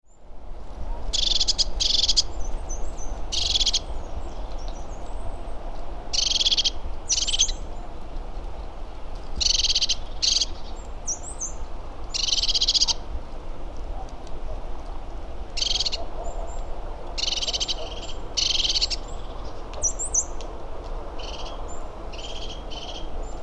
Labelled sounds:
European Crested Tit (Lophophanes cristatus)
- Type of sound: call
- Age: adult
- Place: Xinzo, Brión, A Coruña, Galicia, Spain
- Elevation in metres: 100
- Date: 2023-02-11 17:00
- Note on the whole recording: Three birds foraging in a pinewood